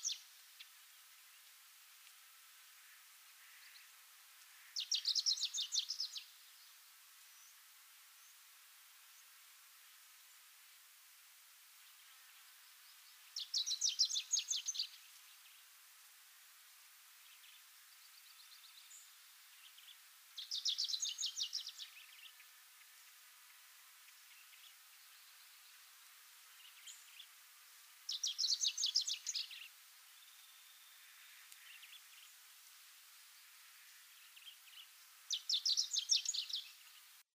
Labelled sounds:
Rufous-crowned Sparrow (Aimophila ruficeps)
- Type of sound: song